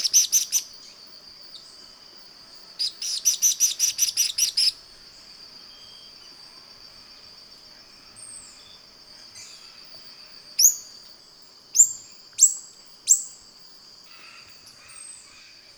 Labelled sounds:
Yellow-olive Flatbill (Tolmomyias sulphurescens)